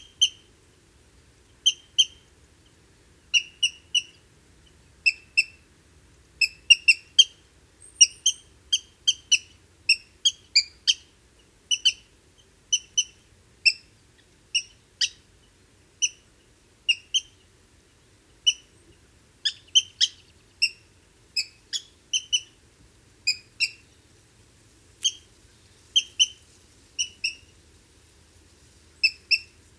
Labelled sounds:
Water Rail (Rallus aquaticus)